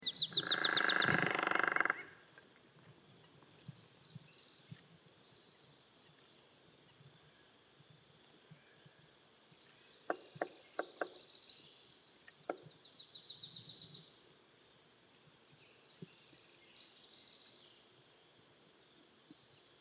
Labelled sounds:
Hairy Woodpecker (Leuconotopicus villosus)
- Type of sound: call, drumming
- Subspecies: icastus
- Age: adult
- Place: Rucker Canyon, Chiricahua Mountains, United States
- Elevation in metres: 1800
- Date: 2020-06-03 06:09
- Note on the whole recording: drumming (3x) from a tall, dead conifer, broken off half way off; it flew to another tree and rattled